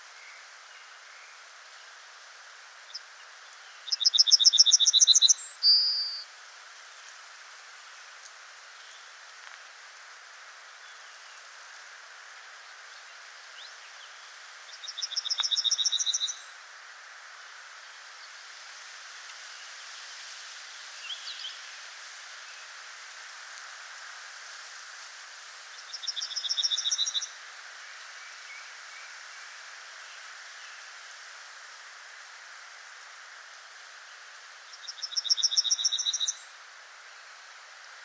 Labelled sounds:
Yellowhammer (Emberiza citrinella)
- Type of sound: song